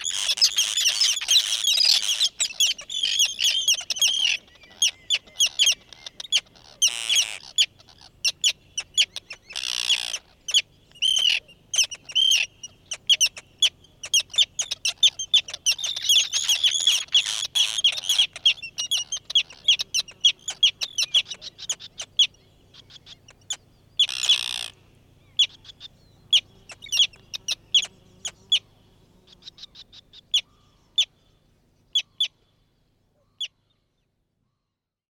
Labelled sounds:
Arctic Tern (Sterna paradisaea)